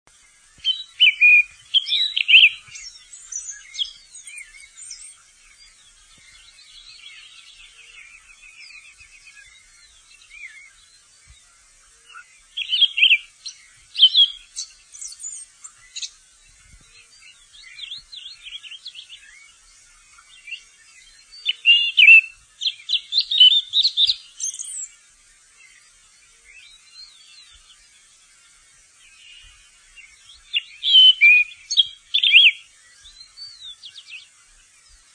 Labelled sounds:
Andean Slaty Thrush (Turdus nigriceps)
- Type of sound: song, male songs
- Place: Las Lajas, Catamarca, Argentina
- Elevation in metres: 1250
- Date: 2005-11-20 19:25